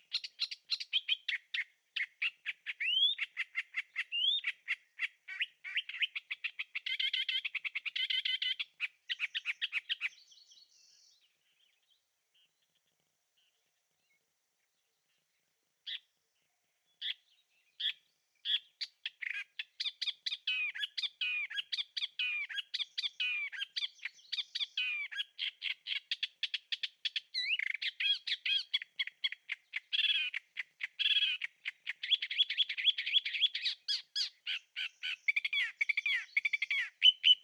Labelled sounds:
Thick-billed Warbler (Arundinax aedon)
- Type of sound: song